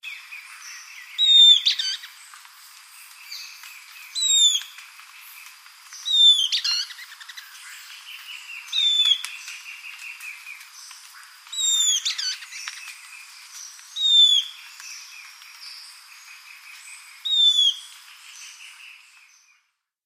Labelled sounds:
Unicolored Antwren (Myrmotherula unicolor)
- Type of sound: call, song
- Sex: male
- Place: Reserva Ecológica de Guapi Açu (REGUA), RJ, Brazil
- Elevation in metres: 30
- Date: 2015-11-22 10:00